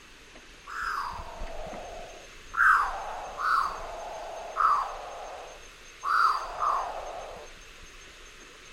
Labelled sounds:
Moheli Scops Owl (Otus moheliensis)
- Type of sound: call
- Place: Ouallah 1, Nioumachoua, Mohéli, Comoros
- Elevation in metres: 40
- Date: 2017-10-12 17:30